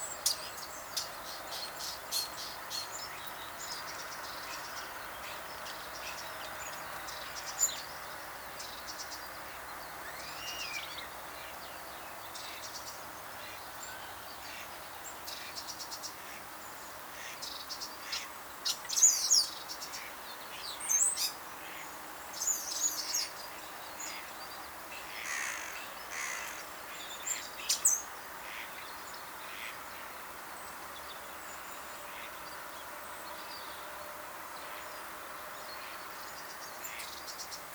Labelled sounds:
Common Starling (Sturnus vulgaris)